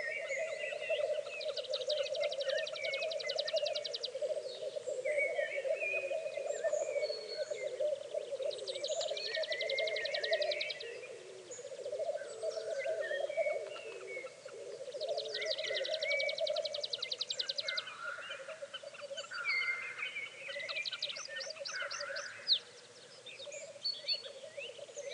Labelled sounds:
Black Grouse (Lyrurus tetrix)
- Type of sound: song